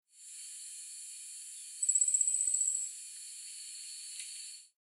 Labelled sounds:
Greyish Piculet (Picumnus granadensis)
- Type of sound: song
- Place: Bolombolo, Antioquia, Colombia
- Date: 2011-02-06 12:00